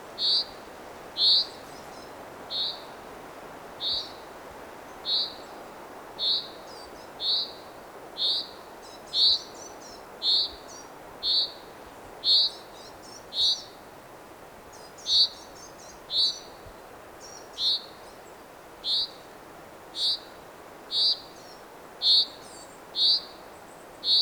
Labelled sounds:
Common Chaffinch (Fringilla coelebs)
- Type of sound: call